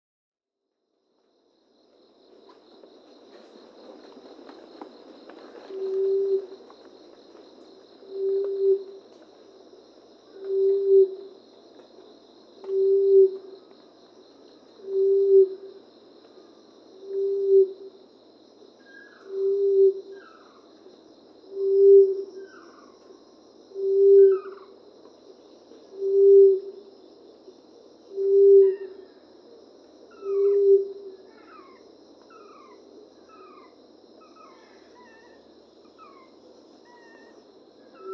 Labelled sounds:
Common Emerald Dove (Chalcophaps indica)